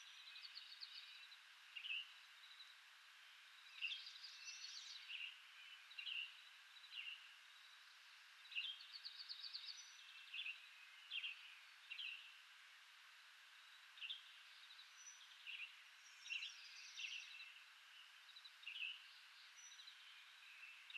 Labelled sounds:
Western Tanager (Piranga ludoviciana)